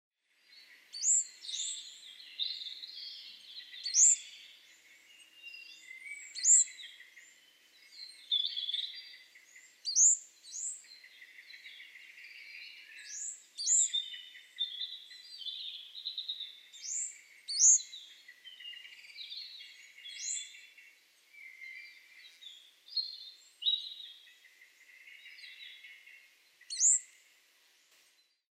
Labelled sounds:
Madeira Firecrest (Regulus madeirensis)
- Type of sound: call
- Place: Madeira, Madeira, Portugal
- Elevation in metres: 1300
- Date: 2017-06-05 12:00